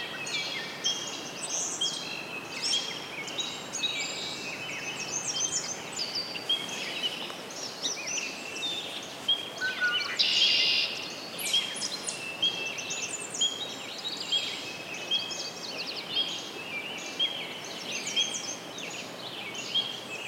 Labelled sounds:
Red-winged Blackbird (Agelaius phoeniceus)
- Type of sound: song